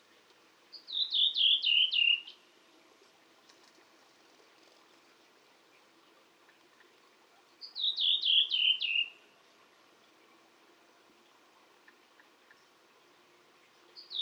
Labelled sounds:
Redwing (Turdus iliacus)
- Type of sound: song
- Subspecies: iliacus
- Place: Tähtvere Parish, Tartu maakond, Estonia
- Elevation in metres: 30
- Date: 2020-07-06 21:00